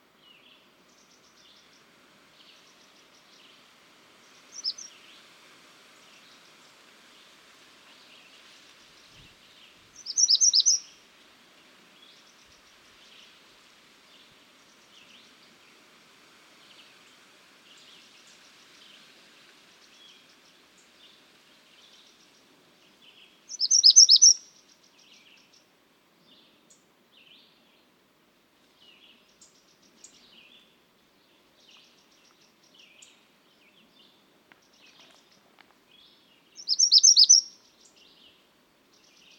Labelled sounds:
Magnolia Warbler (Setophaga magnolia)
- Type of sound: song